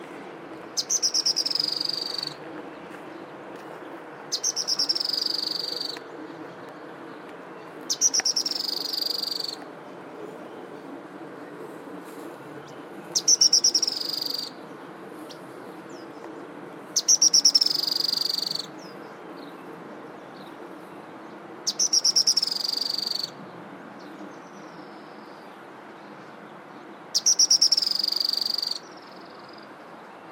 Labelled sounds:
Namaqua Warbler (Phragmacia substriata)
- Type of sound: call
- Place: Burgersdorp, Drakensberg District, Eastern Cape, South Africa
- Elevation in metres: 1200
- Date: 2018-12-09 15:30
- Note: Bird calling in tall trees near the river bank in mid summer